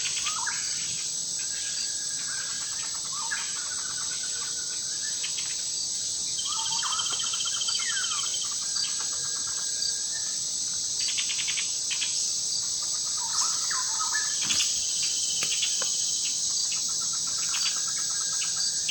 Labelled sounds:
Fasciated Antshrike (Cymbilaimus lineatus)